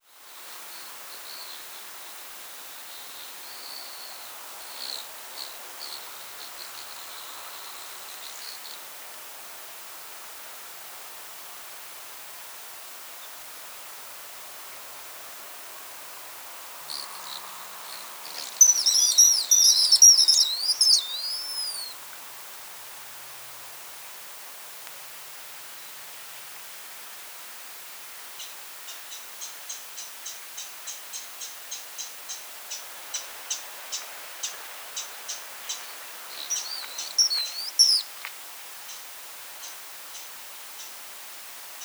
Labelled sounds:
Bumblebee Hummingbird (Selasphorus heloisa)
- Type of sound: call, wing whirr
- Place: Omiltemi, Chilpancingo de los Bravo, Guerrero, Mexico
- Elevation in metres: 2200
- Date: 2023-01-11 15:20